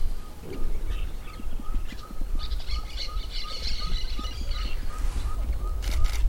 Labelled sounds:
Ferruginous Pygmy Owl (Glaucidium brasilianum)
- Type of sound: song
- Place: Aparta hotel el Oasis, Taganga, Santa Marta, Magdalena, Colombia
- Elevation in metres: 70
- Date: 2017-01-05 09:00
- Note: Another cut of the individual as XC389254. and it is part of a longer cut that was edited due to noise at background by wind